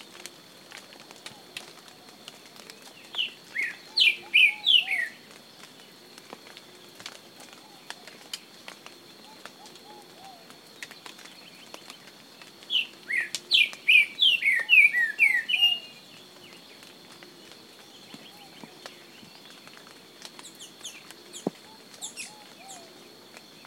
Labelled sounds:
Streaked Saltator (Saltator striatipectus)
- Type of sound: song